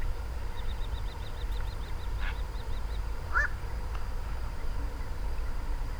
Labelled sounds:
Purple Heron (Ardea purpurea)
- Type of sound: flight call
- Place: Mas d'Agon, Camargue, France
- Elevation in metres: 0
- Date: 2023-07-23 06:00